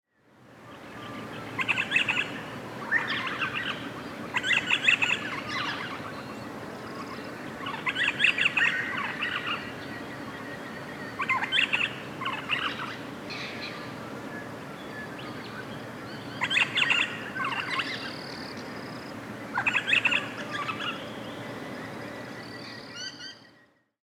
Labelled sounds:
Eastern Rosella (Platycercus eximius)
- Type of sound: call
- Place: Bimbi, New South Wales, Australia
- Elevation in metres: 480
- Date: 2021-10-09 08:30